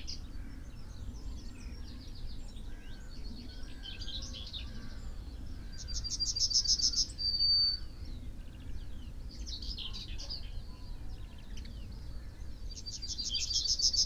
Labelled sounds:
Common Whitethroat (Curruca communis)
- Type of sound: song